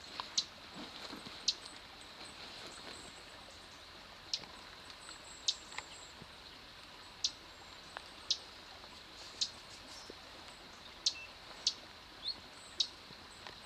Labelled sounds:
Dusky Warbler (Phylloscopus fuscatus)
- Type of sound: call
- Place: Ireland (near Ballymacoda), Cork, County Cork, Ireland
- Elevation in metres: 40
- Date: 2015-10-31 10:35
- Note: Knockadoon Head, 28th to 31st October 2015. (R.McLaughlin et al.) Sound recording converted from video taken by myself (31/10/2015) minutes before the bird disappeared. Not seen subsequently